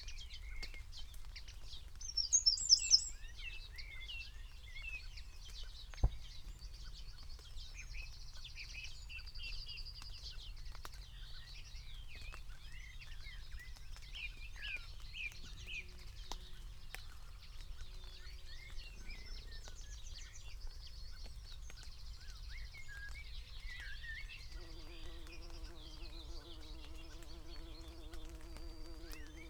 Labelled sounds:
Eurasian Wren (Troglodytes troglodytes)
- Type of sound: song